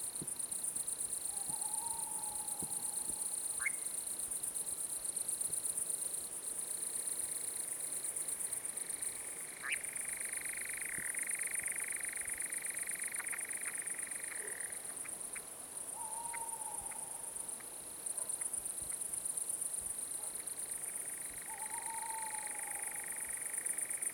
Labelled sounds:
European Nightjar (Caprimulgus europaeus)